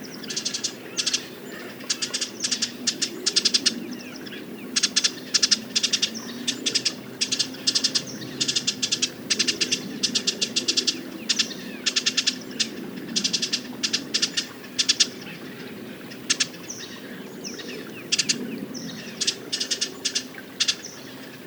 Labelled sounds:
Ruby-crowned Kinglet (Corthylio calendula)
- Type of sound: call